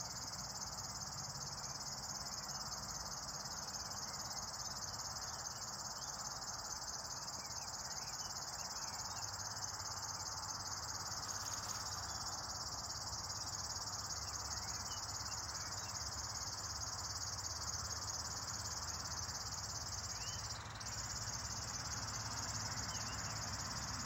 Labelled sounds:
River Warbler (Locustella fluviatilis)
- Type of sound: song